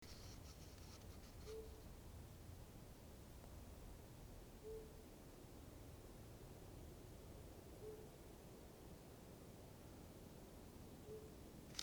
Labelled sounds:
Flammulated Owl (Psiloscops flammeolus)
- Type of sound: song
- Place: Rocky Mountain National Park (near Estes Park), Larimer, Colorado, United States
- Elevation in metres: 3100
- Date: 2015-05-24 04:00
- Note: Bird calling spontaneously